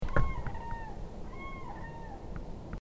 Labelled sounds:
Common Crane (Grus grus)
- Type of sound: flight call
- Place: Great Britain (near Ramsey), Cambridgeshire, England, United Kingdom
- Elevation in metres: 0
- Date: 2020-02-19 09:30